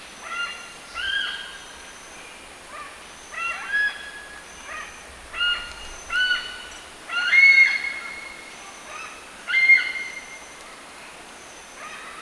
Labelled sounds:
Tickell's Brown Hornbill (Anorrhinus tickelli)
- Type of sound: call